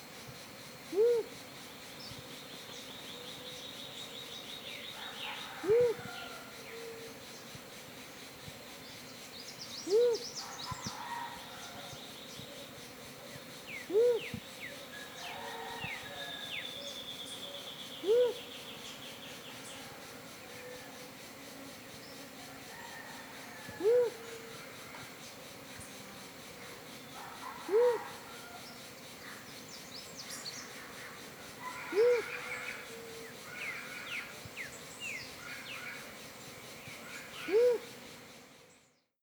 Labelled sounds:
Whooping Motmot (Momotus subrufescens)
- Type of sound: song
- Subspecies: subrufescens
- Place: Mana Dulce, Cundinamarca, Colombia
- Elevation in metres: 380
- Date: 2020-03-22 06:00